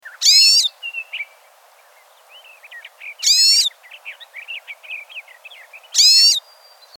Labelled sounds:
Pine Siskin (Spinus pinus)
- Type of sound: call
- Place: Hinsdale County, Colorado, United States
- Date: 2007-07-04 09:20